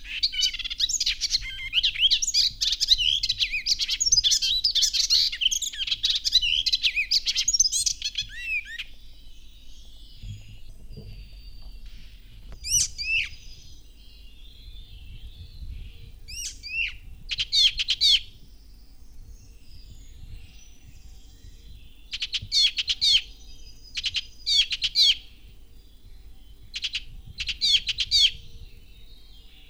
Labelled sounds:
Icterine Warbler (Hippolais icterina)
- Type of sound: song